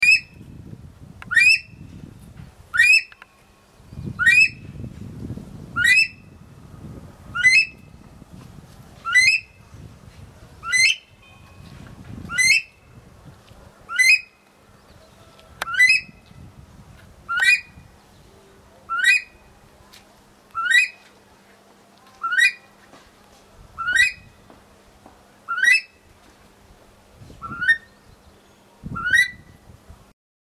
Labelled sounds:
Himalayan Monal (Lophophorus impejanus)
- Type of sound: alarm call, call
- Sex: male
- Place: Sarahan, Shimla, Himachal Pradesh, India
- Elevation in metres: 2200
- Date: 2012-03-25 13:00
- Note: Call from a captive bird in Shimla, Himachal Pradesh